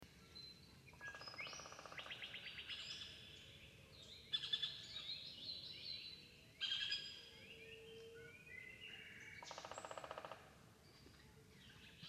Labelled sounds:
Golden-cheeked Woodpecker (Melanerpes chrysogenys)
- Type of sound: call, drumming
- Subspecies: chrysogenys
- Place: Pichilingue Road, Sinaloa, Mexico
- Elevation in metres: 200
- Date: 2019-04-18 06:46
- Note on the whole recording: drumming bird not seen (species definitely present); calling bird after interval shortened at 1:51 seen; (Pale-billed also drumming)